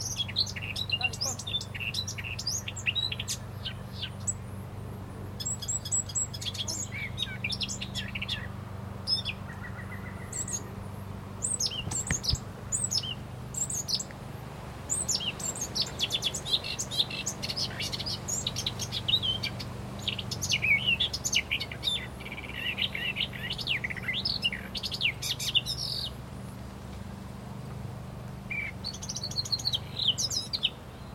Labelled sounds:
Eurasian Blackcap (Sylvia atricapilla)